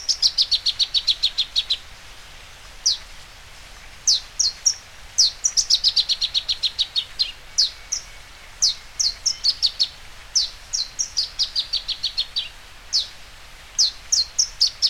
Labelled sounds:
Southern Yellowthroat (Geothlypis velata)
- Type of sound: song